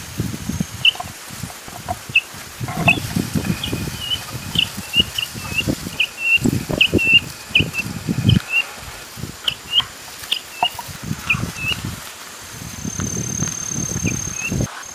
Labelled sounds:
Rusty-backed Antwren (Formicivora rufa)
- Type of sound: call
- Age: adult
- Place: Santa Rita do Novo Destino, Goiás, Chácara Jayrson, Brazil
- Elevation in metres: 500
- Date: 2020-06-23 17:11